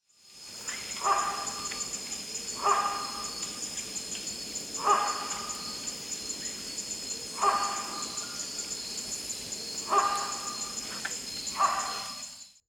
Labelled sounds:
Knobbed Hornbill (Rhyticeros cassidix)
- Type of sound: call
- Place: Sulawesi: Tangkoko lowlands, Indonesia
- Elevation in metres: 30
- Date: 2018-05-04 18:00